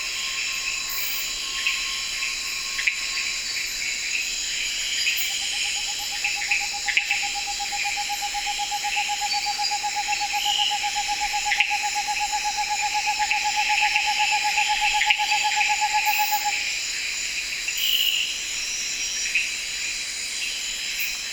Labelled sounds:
Rufescent Screech Owl (Megascops ingens)